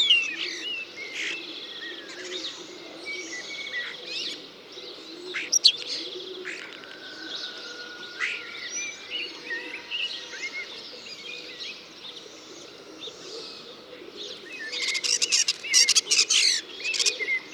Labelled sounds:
Spotless Starling (Sturnus unicolor)
- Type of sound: song